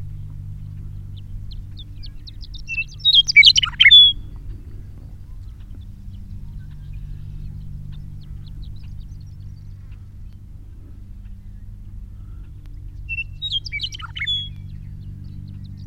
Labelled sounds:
Western Meadowlark (Sturnella neglecta)
- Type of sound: song